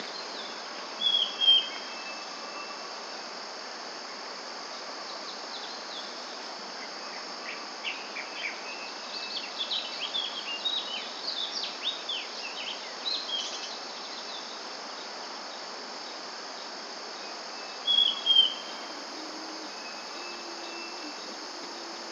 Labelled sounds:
Green Hylia (Hylia prasina)
- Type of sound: song
- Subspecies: prasina
- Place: Mainaro, Kibale National Park, Kamwenge, Western Region, Uganda
- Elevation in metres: 1200
- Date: 2013-03-15 08:45